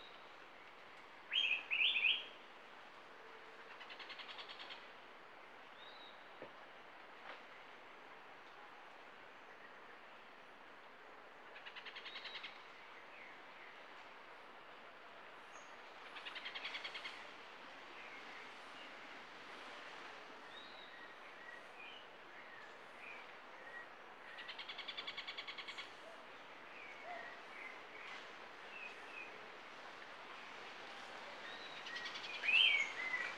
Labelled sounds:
Araripe Manakin (Antilophia bokermanni)